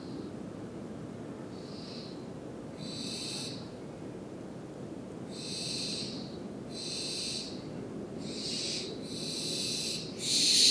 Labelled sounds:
Western Barn Owl (Tyto alba)